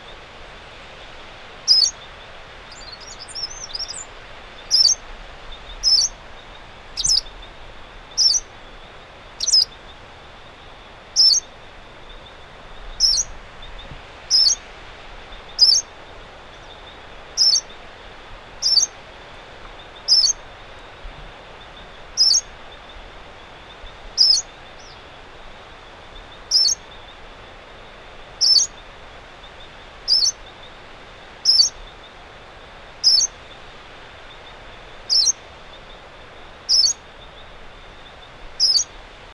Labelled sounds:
Tepui Wren (Troglodytes rufulus)